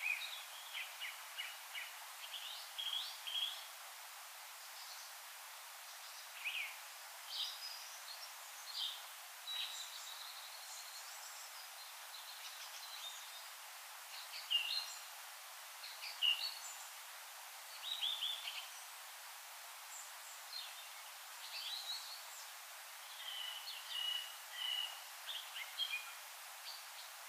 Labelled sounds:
Song Thrush (Turdus philomelos)